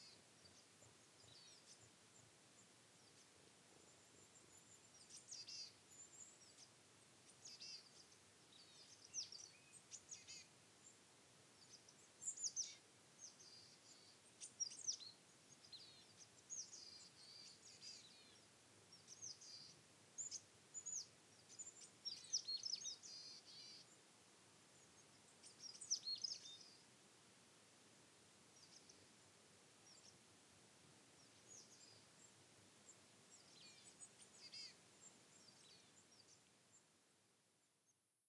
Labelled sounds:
Boreal Chickadee (Poecile hudsonicus)
- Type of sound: call